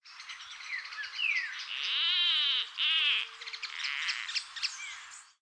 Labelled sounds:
Peruvian Plantcutter (Phytotoma raimondii)
- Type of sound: song
- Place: Bosque Pomac, Lambayeque, Peru
- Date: 2007-12-24 12:30
- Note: ID certainty 100%. (Archiv. tape 521 side A track 59 seq. A)